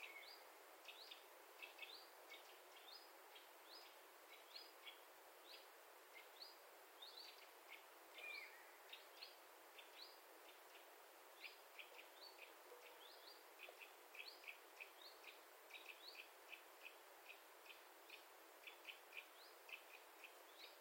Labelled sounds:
Common Chiffchaff (Phylloscopus collybita)
- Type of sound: call